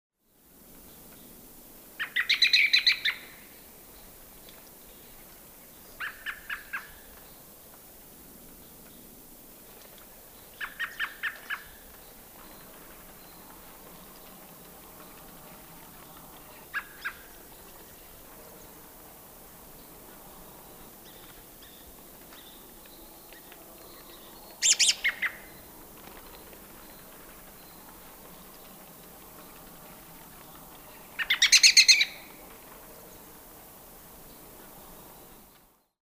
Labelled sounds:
American Robin (Turdus migratorius)
- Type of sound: call
- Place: Big Laguna Lake, Cleveland National Forest (near Mount Laguna), San Diego County, California, United States
- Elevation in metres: 1600
- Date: 2018-11-07 07:24